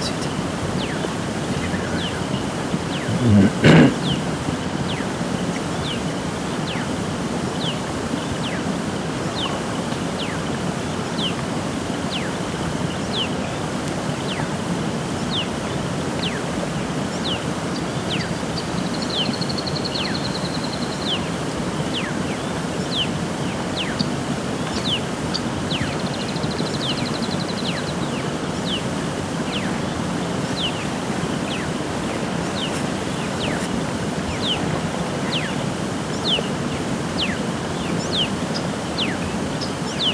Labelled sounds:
Black-chested Mountain Tanager (Cnemathraupis eximia)
- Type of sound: dawn song